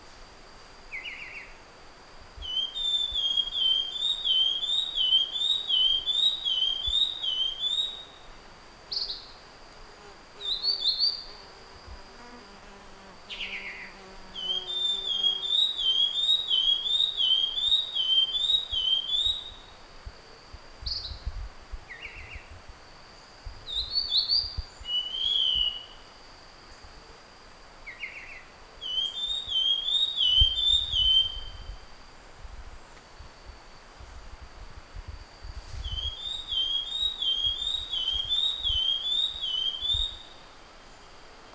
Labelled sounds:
White-tailed Flycatcher (Cyornis concretus)
- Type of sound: song
- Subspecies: concretus
- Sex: male
- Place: Way Titias, Bukit Barisan Selatan NP, Lampung, Sumatra, Indonesia
- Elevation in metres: 700
- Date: 2014-07-17 16:49
- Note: same bird as on XC213827 & XC213830